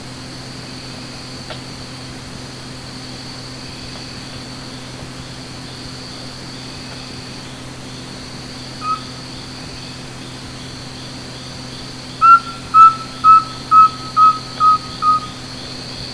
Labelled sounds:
Rusty-belted Tapaculo (Liosceles thoracicus)
- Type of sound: song